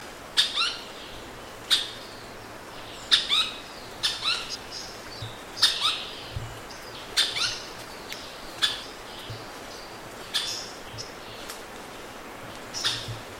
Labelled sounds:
White-eyed Foliage-gleaner (Automolus leucophthalmus)
- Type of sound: call
- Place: Reserva Biológica do Aguaí, Nova Veneza, Santa Catarina, Santa Catarina, Brazil
- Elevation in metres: 320
- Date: 2013-11-14 10:30